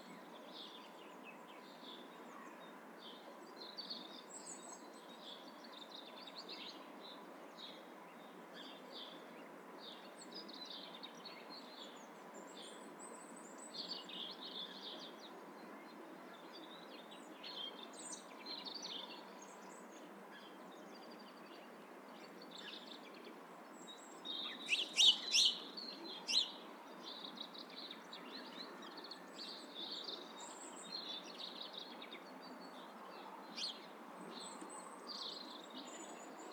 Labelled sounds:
House Sparrow (Passer domesticus)
- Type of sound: call